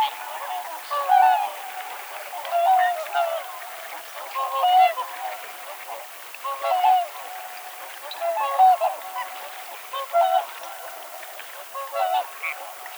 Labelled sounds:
Whooper Swan (Cygnus cygnus)
- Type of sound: call